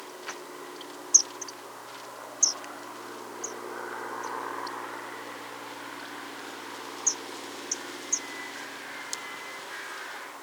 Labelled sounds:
Yellowhammer (Emberiza citrinella)
- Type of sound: call, flight call, various calls
- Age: juvenile
- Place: Buc, Yvelines, Île-de-France, France
- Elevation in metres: 150
- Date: 2019-08-31 07:00